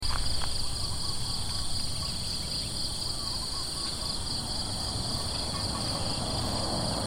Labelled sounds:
Zebra Dove (Geopelia striata)
- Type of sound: song
- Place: Small forest fragment near to the camp of Laos university, tropical forestry excursion 2018 Vientiane Prefecture, Laos
- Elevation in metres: 220
- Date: 2018-11-05 07:30
- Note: I saw and Heard several individuals near the town, in the road and the paddy rice. Recording distance was 20 meters